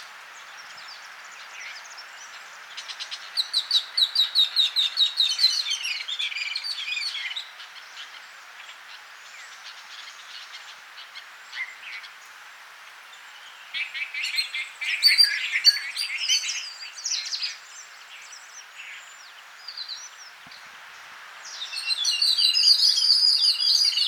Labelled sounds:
Yellow-billed Babbler (Argya affinis)